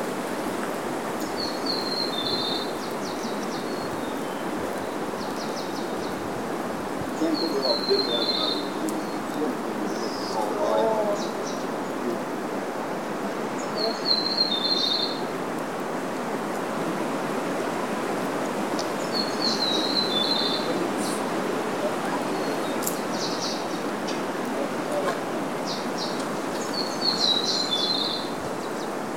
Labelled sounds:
Tomtit (Petroica macrocephala)
- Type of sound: song